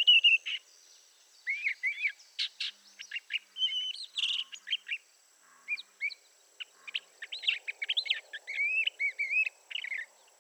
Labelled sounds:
Crissal Thrasher (Toxostoma crissale)